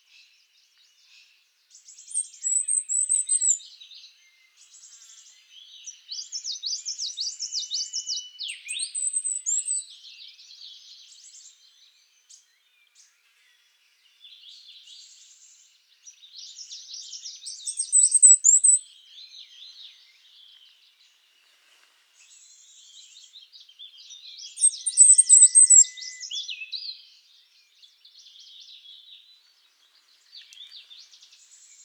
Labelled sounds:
Chestnut-crowned Warbler (Phylloscopus castaniceps)
- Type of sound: song